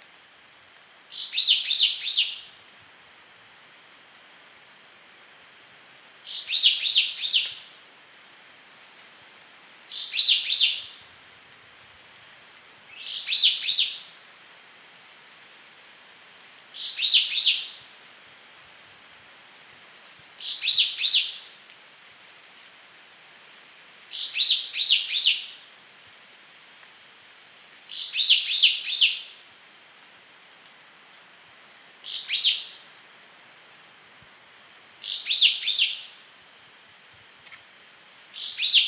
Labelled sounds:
Yellow-green Grosbeak (Caryothraustes canadensis)